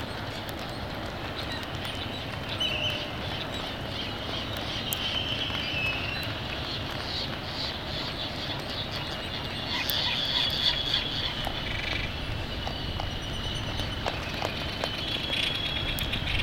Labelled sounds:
Laysan Albatross (Phoebastria immutabilis)